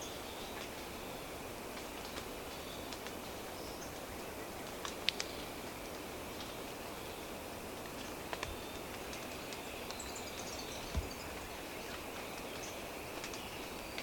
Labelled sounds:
Three-striped Warbler (Basileuterus tristriatus)